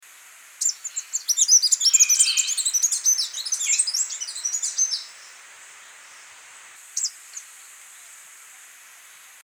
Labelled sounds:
Purple-rumped Sunbird (Leptocoma zeylonica)
- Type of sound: song
- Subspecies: zeylonica
- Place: Sinharaja NP, Ratnapura, Sri Lanka
- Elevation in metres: 500
- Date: 2014-12-16